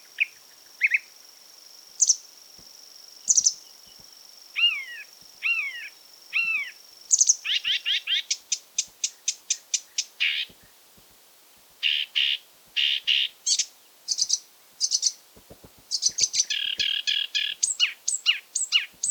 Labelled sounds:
Marsh Warbler (Acrocephalus palustris)
- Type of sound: song